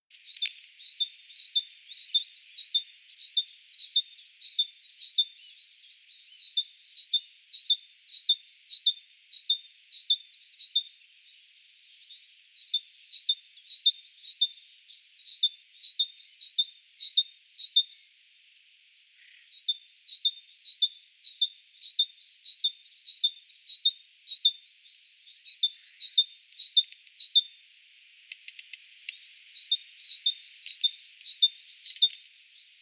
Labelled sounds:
Great Tit (Parus major)
- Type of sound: song
- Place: Gedser, Sewage plant and pump station on Søndre Boulvard, Denmark
- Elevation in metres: 2
- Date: 2021-04-01 12:05
- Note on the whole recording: HIgh pass filter used